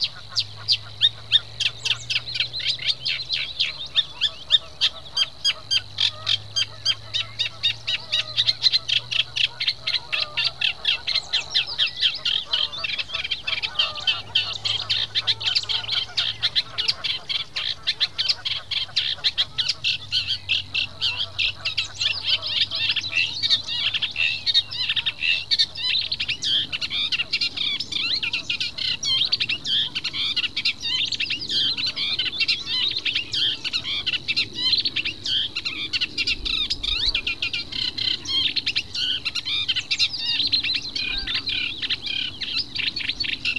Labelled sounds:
Eurasian Reed Warbler (Acrocephalus scirpaceus)
- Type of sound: song